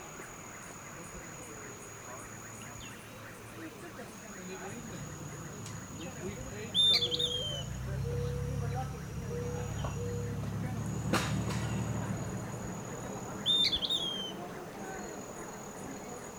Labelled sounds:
Puerto Rican Flycatcher (Myiarchus antillarum)
- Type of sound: song